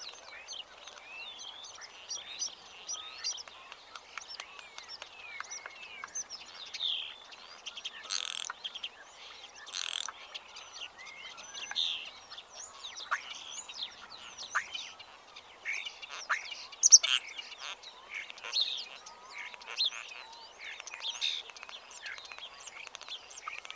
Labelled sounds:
Spotless Starling (Sturnus unicolor)
- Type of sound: song